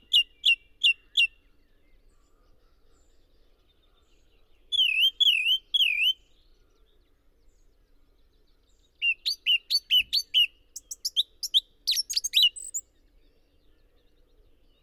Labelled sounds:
Song Thrush (Turdus philomelos)
- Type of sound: song